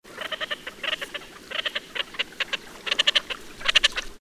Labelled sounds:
Eurasian Teal (Anas crecca)
- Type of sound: call
- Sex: female
- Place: Nowy Złaków, Łowicz County, Łódź Voivodeship, Poland
- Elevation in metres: 80
- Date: 2014-04-13 17:00
- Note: Female adored by male